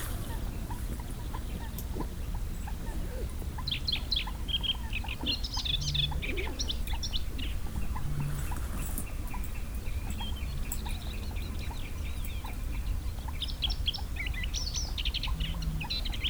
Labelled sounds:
Moustached Warbler (Acrocephalus melanopogon)
- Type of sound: song